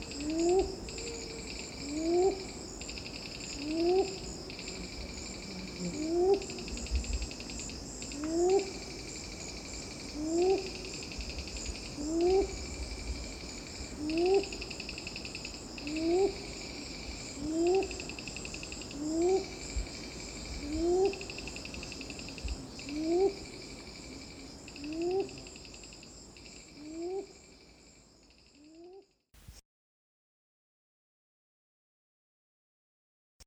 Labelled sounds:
Red-billed Ground Cuckoo (Neomorphus pucheranii)
- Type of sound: song